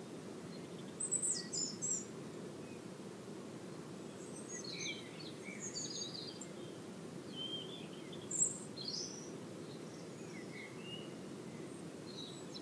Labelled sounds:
European Robin (Erithacus rubecula)